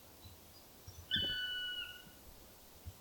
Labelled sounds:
Black Woodpecker (Dryocopus martius)
- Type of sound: song
- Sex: male
- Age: adult
- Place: Tjele, Viborg Municipality, Central Denmark Region, Denmark
- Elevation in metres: 40
- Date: 2021-04-03 10:02